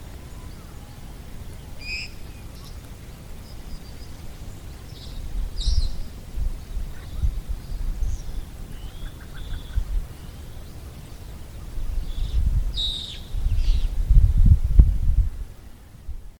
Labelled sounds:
Senegal Parrot (Poicephalus senegalus)
- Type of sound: call